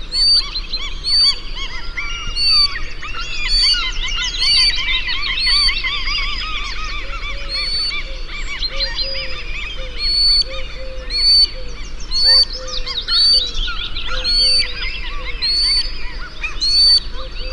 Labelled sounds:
Common Sandpiper (Actitis hypoleucos)